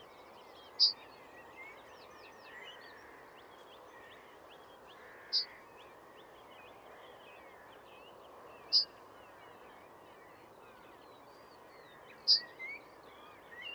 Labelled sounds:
Yellowhammer (Emberiza citrinella)
- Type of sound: call